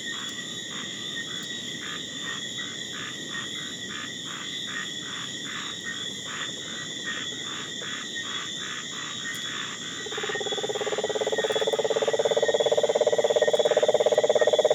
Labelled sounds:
Marine Toad (Rhinella marina)
- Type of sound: advertisement call